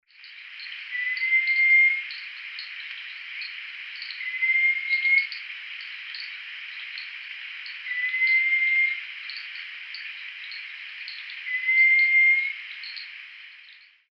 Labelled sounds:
Bicolored Antpitta (Grallaria rufocinerea)
- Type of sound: Song (or call?)
- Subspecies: rufocinerea
- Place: Finca La Carbonera (canon del rio Toche), Tolima, Colombia
- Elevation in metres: 2800
- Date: 1998-06-01
- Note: Coordinates: 4º32’33”N 75º28’47”W